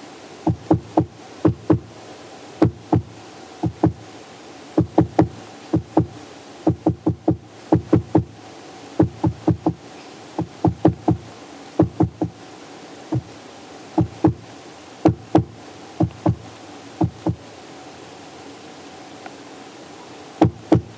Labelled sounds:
Black Woodpecker (Dryocopus martius)
- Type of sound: drumming